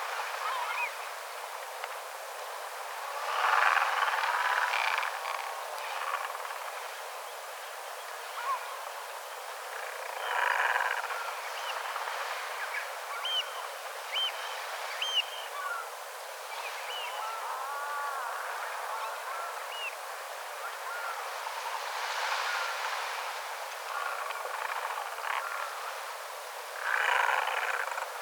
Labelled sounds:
Razorbill (Alca torda)